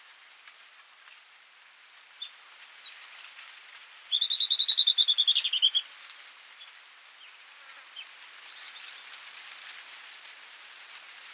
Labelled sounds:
Senegal Eremomela (Eremomela pusilla)
- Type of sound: song
- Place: Caio, Cacheu, Guinea-Bissau
- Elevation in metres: 0
- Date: 2020-01-16 13:43